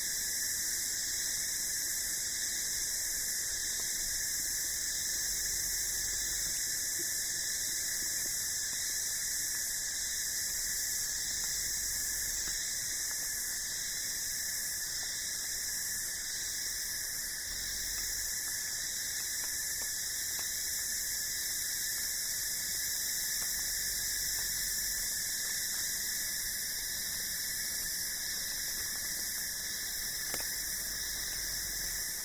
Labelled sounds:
Sula Pitta (Erythropitta dohertyi)
- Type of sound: song